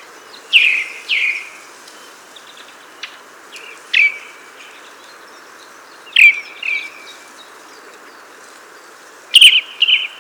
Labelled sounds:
Ring Ouzel (Turdus torquatus)
- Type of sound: song